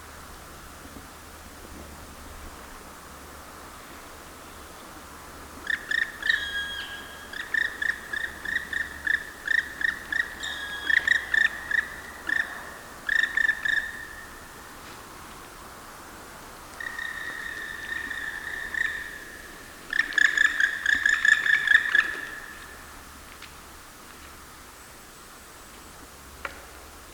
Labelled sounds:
Black Woodpecker (Dryocopus martius)